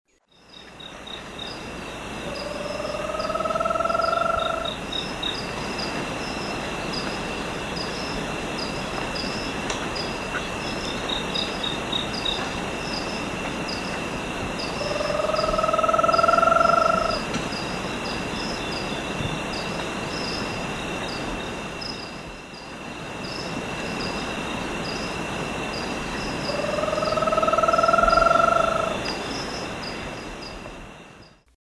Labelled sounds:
West Peruvian Screech Owl (Megascops roboratus)
- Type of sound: song
- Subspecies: pacificus
- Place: Loja: Celica-El Empalme road, Ecuador
- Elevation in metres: 900
- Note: Moore et al. 2013: Bird Sounds of Ecuador DVD. Last interval halved